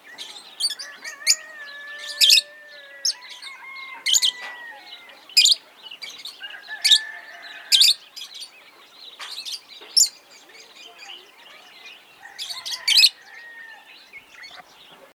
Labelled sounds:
Rosy-faced Lovebird (Agapornis roseicollis)
- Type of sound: call